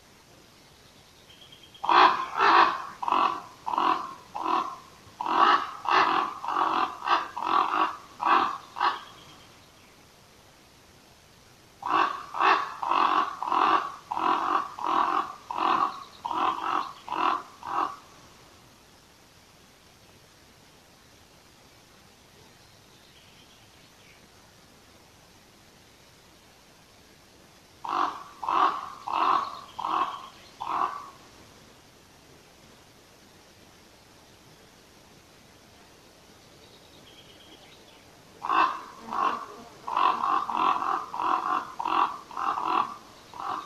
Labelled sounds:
Northern Raven (Corvus corax)
- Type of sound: call